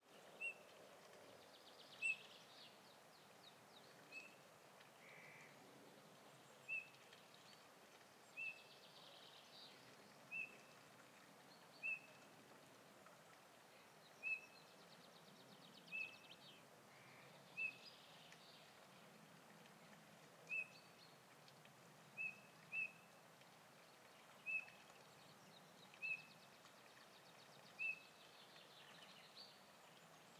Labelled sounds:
Eurasian Bullfinch (Pyrrhula pyrrhula)
- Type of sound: song
- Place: Lavey-Morcles, Aigle District, Vaud, Switzerland
- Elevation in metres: 1800
- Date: 2023-07-01 15:00